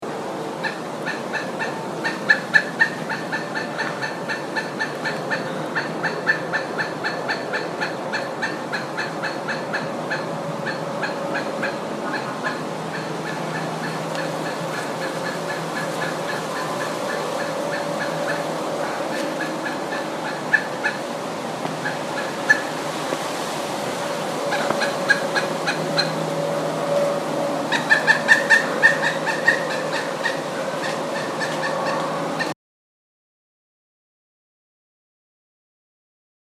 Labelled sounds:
Pileated Woodpecker (Dryocopus pileatus)
- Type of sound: call
- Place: Corbett, Multnomah County, Oregon, United States
- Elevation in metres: 280
- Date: 2016-09-16 09:00